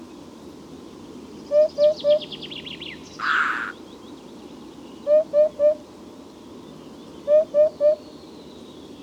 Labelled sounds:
Eurasian Hoopoe (Upupa epops)
- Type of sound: call, song
- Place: Kadaga, Ādažu pagasts, Latvia
- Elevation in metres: 10
- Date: 2008-05-17 08:43